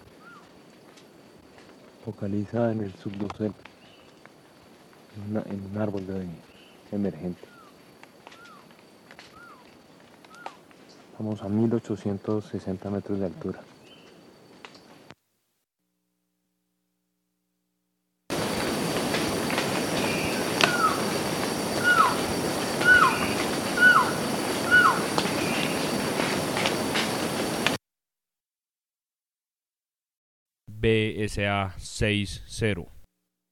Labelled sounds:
Masked Trogon (Trogon personatus)